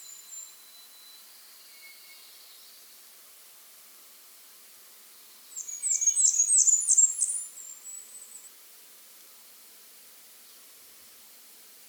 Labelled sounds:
Blackburnian Warbler (Setophaga fusca)
- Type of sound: song